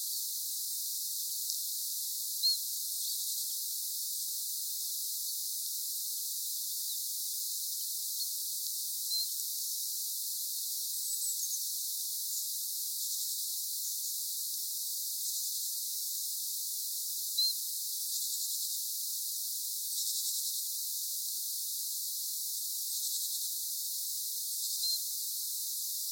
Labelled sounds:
Common Chiffchaff (Phylloscopus collybita)
- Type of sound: call
- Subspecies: tristis
- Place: Uzein, Pyrénées-Atlantiques, Aquitaine, France
- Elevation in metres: 170
- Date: 2015-01-22 11:00